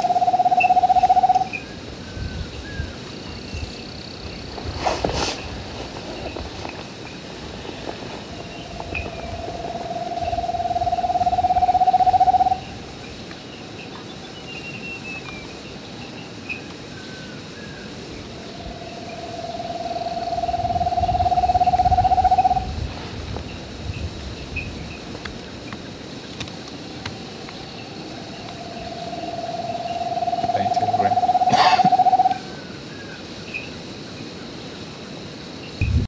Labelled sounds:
Undulated Antpitta (Grallaria squamigera)
- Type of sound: song